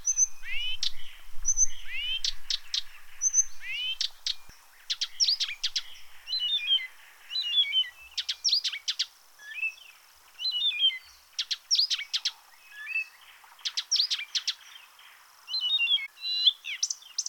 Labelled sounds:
Blyth's Reed Warbler (Acrocephalus dumetorum)